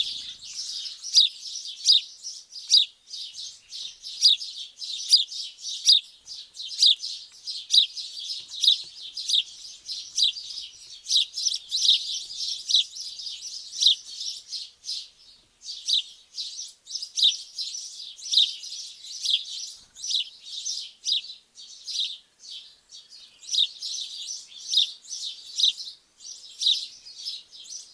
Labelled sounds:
House Sparrow (Passer domesticus)